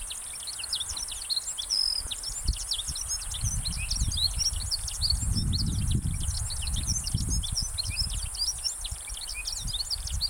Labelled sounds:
Cape Canary (Serinus canicollis)
- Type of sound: call